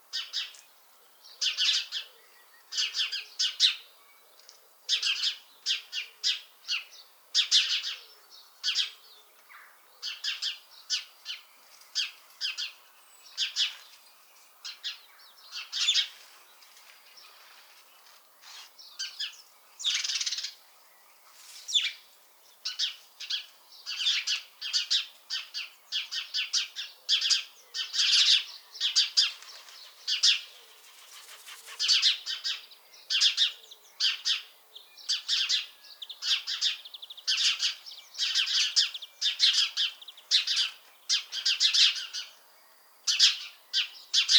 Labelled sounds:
House Sparrow (Passer domesticus)
- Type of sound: song